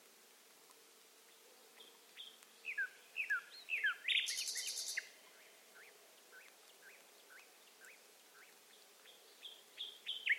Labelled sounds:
Common Nightingale (Luscinia megarhynchos)
- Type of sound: song